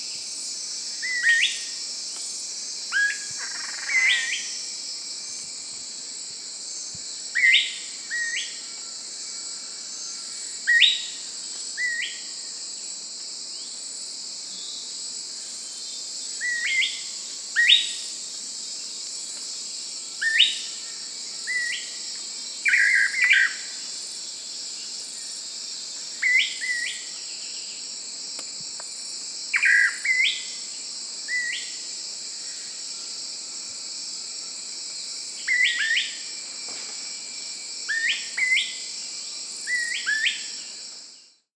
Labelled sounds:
Blue-backed Manakin (Chiroxiphia pareola)
- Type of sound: song
- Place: Reserva Natural Palmarí, Rio Javarí, AM, Brazil
- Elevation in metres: 80
- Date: 2018-10-18 09:00